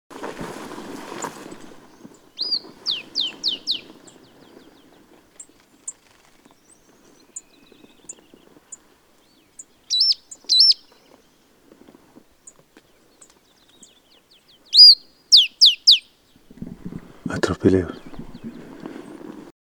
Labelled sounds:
White-browed Hemispingus (Kleinothraupis auricularis)
- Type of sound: dawn song?
- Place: Santa Barbara, Sector San Martin, PN Yanachaga-Chemillen, Pasco, Peru
- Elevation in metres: 3200
- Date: 2010-08-21 6:25